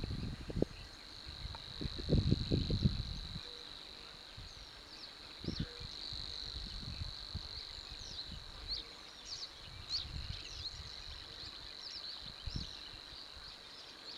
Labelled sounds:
Common Reed Bunting (Emberiza schoeniclus)
- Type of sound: song